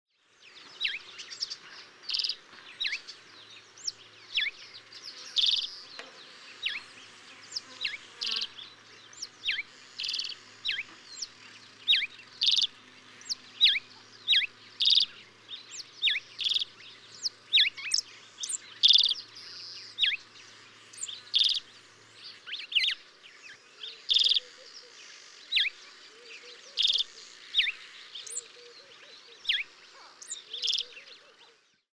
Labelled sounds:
Cape Sparrow (Passer melanurus)
- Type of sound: call
- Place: Namibgrens guest farm, Namibia
- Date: 2016-11-06 10:00